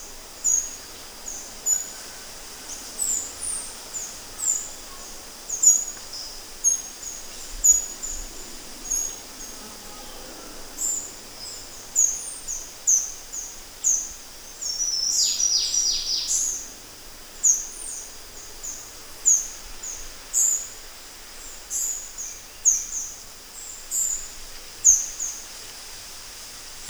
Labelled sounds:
Seven-colored Tanager (Tangara fastuosa)
- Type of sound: canto